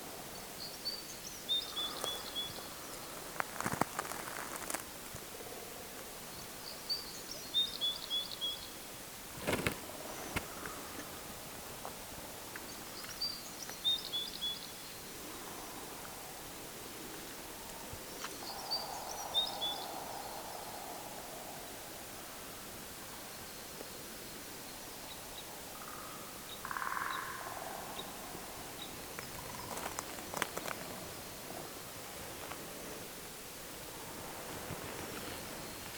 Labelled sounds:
Red Crossbill (Loxia curvirostra)